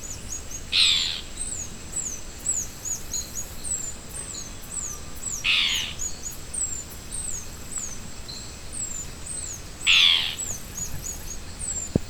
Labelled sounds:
Riparian Antbird (Cercomacroides fuscicauda)
- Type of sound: call